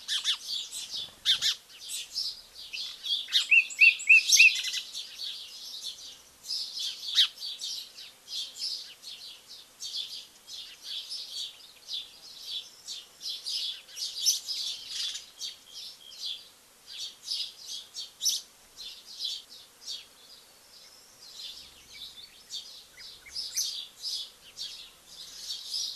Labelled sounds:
House Sparrow (Passer domesticus)